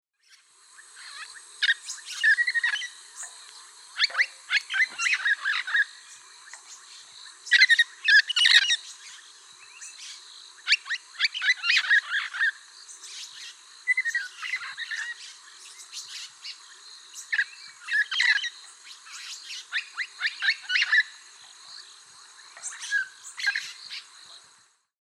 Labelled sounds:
Red-lored Amazon (Amazona autumnalis)
- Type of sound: call, call flight
- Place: Esquinas lodge, Piedras Blancas NP, Puntarenas, Costa Rica
- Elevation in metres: 100
- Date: 2010-03-21 16:45